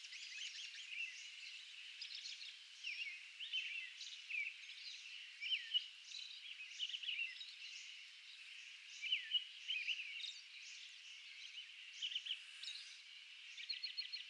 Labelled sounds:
Slate-colored Fox Sparrow (Passerella schistacea)
- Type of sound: song